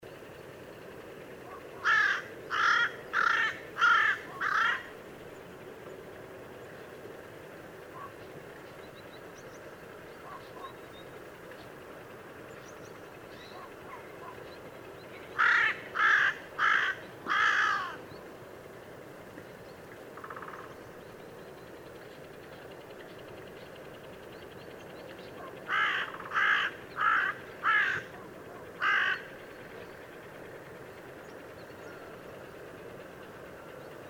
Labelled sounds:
Carrion Crow (Corvus corone)
- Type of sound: call
- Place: Alfés, el Segrià, Catalunya, Spain
- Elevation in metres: 220
- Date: 2022-12-31 08:30